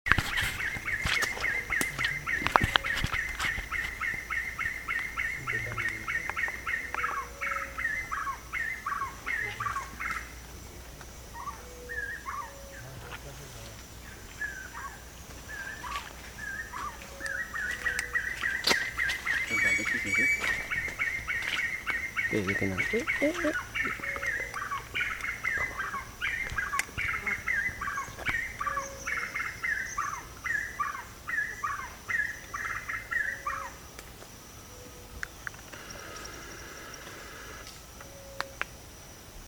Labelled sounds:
Black-fronted Nunbird (Monasa nigrifrons)
- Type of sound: song
- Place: San Jose de Guaviare - Departamento del Guaviare, Colombia
- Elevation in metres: 50
- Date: 2012-07-26 06:09